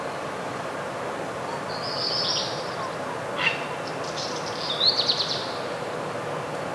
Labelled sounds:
Purple Heron (Ardea purpurea)
- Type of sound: flight call, nocturnal flight call
- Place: Montpellier, Hérault, Occitanie, France
- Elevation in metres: 40
- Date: 2024-04-08 05:48